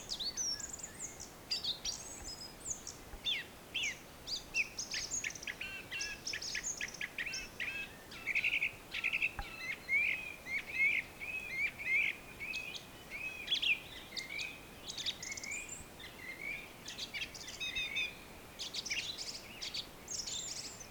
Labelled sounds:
Song Thrush (Turdus philomelos)
- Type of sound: song
- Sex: male
- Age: adult
- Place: Gmina Jeleśnia (near Żabnica), Powiat żywiecki, Śląskie, Poland
- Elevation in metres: 900
- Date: 2020-04-25 20:00